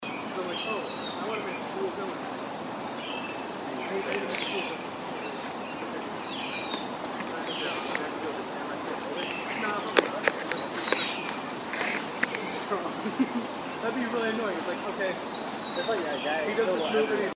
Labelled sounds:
Western Wood Pewee (Contopus sordidulus)
- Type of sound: call, song
- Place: DuPont, Thurston County, Washington, United States
- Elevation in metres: 0
- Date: 2018-06-04 13:00